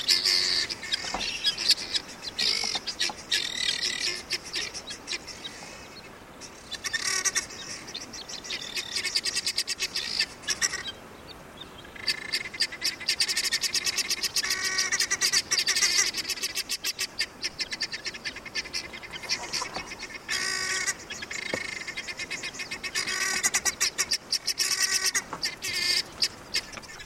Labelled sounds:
Helmeted Guineafowl (Numida meleagris)
- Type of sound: alarm call
- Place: Ol Pajeta Conservancy, Laikipia, Kenya
- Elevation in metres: 1800
- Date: 2015-05-01 17:00
- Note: Alarm call as Lion Pride approaches